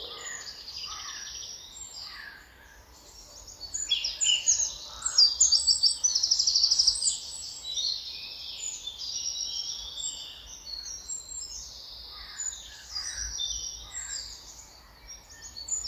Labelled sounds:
Song Thrush (Turdus philomelos)
- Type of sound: song